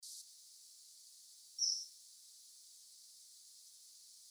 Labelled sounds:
Common Kingfisher (Alcedo atthis)
- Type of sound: flight call
- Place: Siebentischwald, Augsburg, Bavarian Swabia, Bavaria, Germany
- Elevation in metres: 500
- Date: 2015-10-31 12:00
- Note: "single tone" -- in mixed forest -- at a little creek > sound was trapped